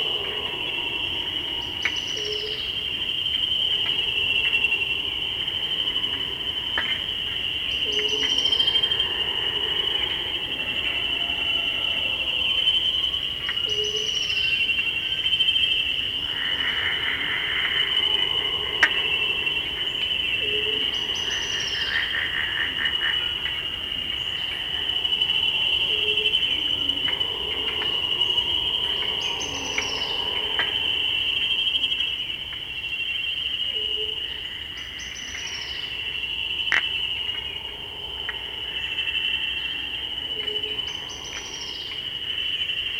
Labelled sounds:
Band-tailed Guan (Penelope argyrotis)
- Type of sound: song